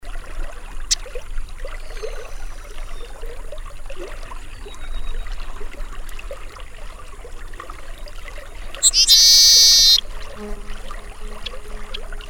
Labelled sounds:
Yellow-hooded Blackbird (Chrysomus icterocephalus)
- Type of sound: call, song
- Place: Rio Javarí, AM. Reserva Natural Palmarí, Brazil
- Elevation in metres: 80
- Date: 2003-09-18 16:01
- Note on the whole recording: Open area on right bank of Rio Javarí, in front of lodge - natural calls and song of male - c.35 m away - perched except for last voc., given in flight - several other males singing in the same area